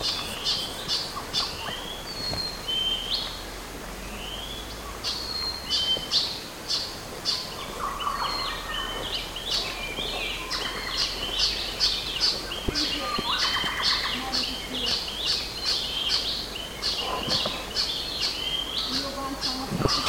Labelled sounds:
White-faced Robin (Tregellasia leucops)
- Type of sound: alarm call, call, voices
- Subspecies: albigularis
- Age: adult
- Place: Iron Range National Park, QLD, Australia
- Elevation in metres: 90
- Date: 2021-01-27 08:00